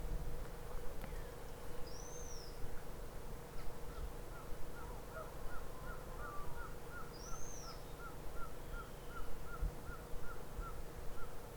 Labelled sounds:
Slaty-backed Chat-Tyrant (Ochthoeca cinnamomeiventris)
- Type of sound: call, song
- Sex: male
- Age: adult
- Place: Reserva Guaquira, Vereda Pueblo Nuevo, Ubaque, Cundinamarca, Colombia
- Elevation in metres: 2800
- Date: 2020-01-06 07:30
- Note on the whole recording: Male heard on forest interior of high andean forest from understory close to a forest gap, maybe this song correspond to a territorial song?